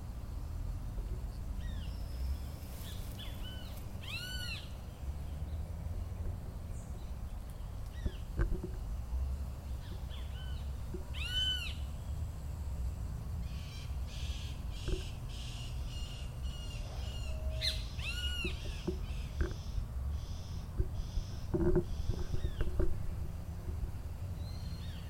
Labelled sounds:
Great Kiskadee (Pitangus sulphuratus)
- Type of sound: song